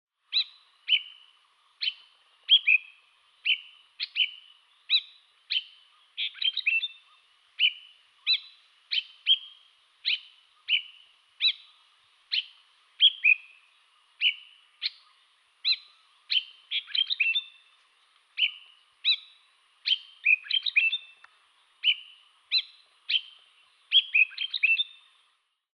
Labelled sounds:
Ashy Bulbul (Hemixos flavala)
- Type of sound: song
- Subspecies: hildebrandi
- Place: Tambon Khlong Nam Lai, Amphoe Khlong Lan, Chang Wat Kamphaeng Phet, Thailand
- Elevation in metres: 1200
- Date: 2016-02-18 16:30